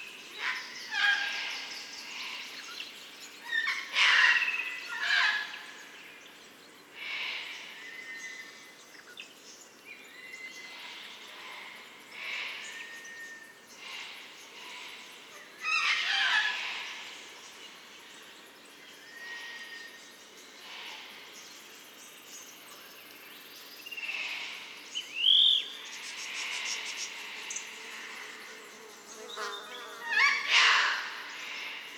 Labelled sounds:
Sulphur-crested Cockatoo (Cacatua galerita)
- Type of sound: call